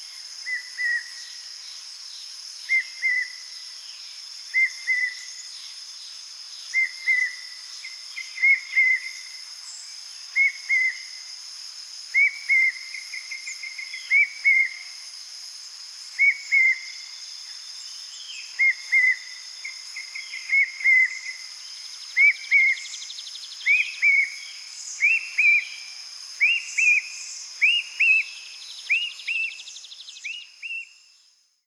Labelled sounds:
Dark Hawk-Cuckoo (Hierococcyx bocki)
- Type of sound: song